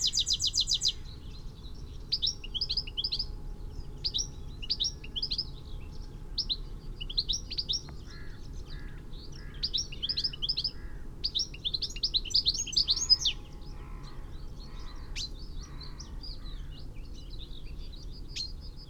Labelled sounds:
European Goldfinch (Carduelis carduelis)